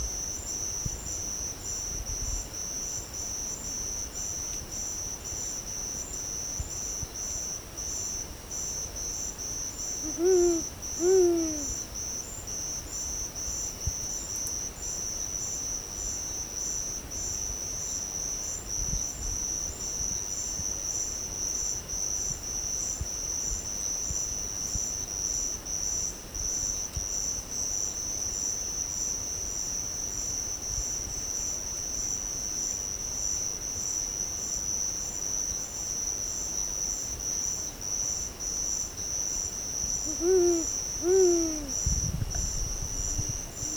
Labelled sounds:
Great Horned Owl (Bubo virginianus)
- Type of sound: song